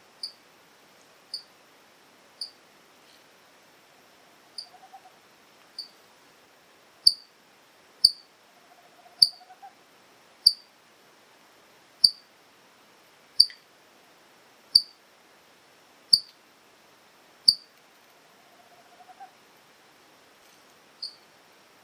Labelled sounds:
Scissor-tailed Nightjar (Hydropsalis torquata)
- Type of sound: call